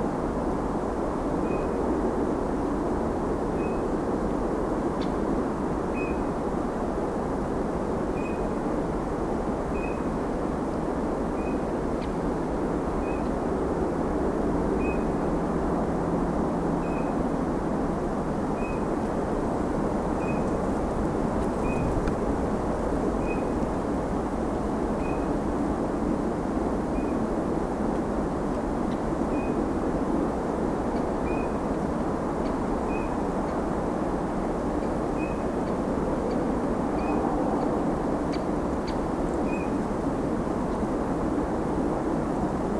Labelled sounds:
Eurasian Bullfinch (Pyrrhula pyrrhula)